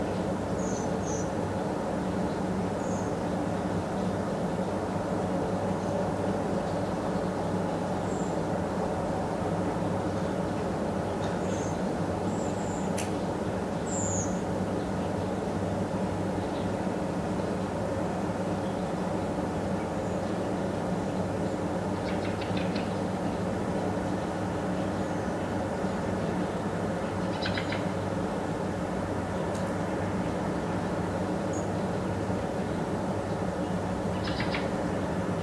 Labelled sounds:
Fieldfare (Turdus pilaris)
- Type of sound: nocturnal flight call
- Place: Reims, Marne, Grand Est, France
- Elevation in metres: 100
- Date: 2020-11-04 23:30